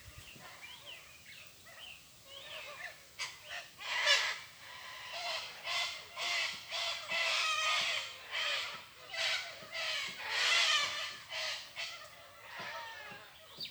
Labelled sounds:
Little Corella (Cacatua sanguinea)
- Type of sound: call